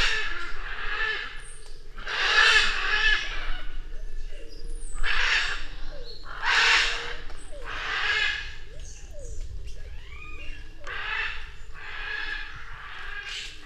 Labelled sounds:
Blue-and-yellow Macaw (Ara ararauna)
- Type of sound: call